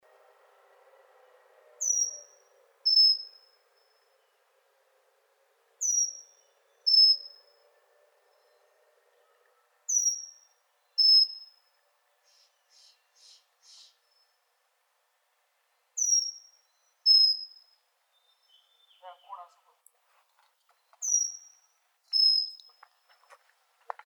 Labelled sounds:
Pygmy Cupwing (Pnoepyga pusilla)
- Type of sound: song
- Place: Phadamchen, East Sikkim, Sikkim, India
- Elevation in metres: 2200
- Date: 2019-04-16 16:50